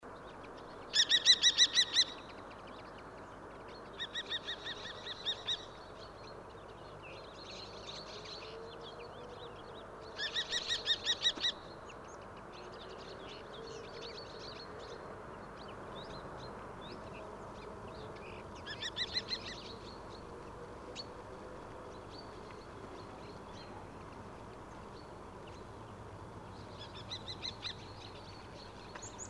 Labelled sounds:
Common Kestrel (Falco tinnunculus)
- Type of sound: flight call
- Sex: male
- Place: L'Anoia (near Els Hostalets de Pierola), Barcelona, Cataluña, Spain
- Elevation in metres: 190
- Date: 2018-12-09 10:00